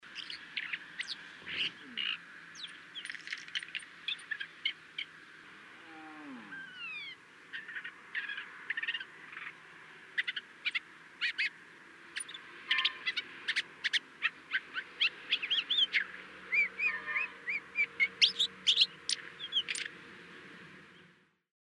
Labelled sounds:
Isabelline Wheatear (Oenanthe isabellina)